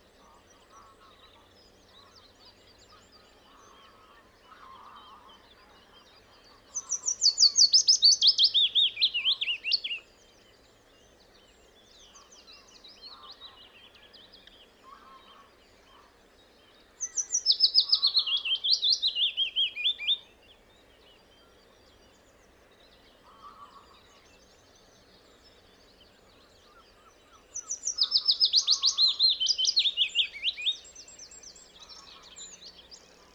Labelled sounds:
Willow Warbler (Phylloscopus trochilus)
- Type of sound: song